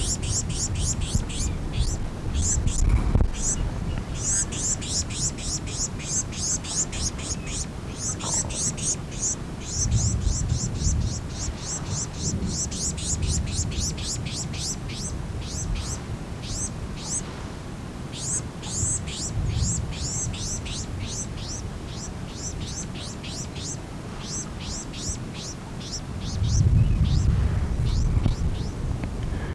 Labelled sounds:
Plumbeous Sierra Finch (Geospizopsis unicolor)
- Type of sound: Young calls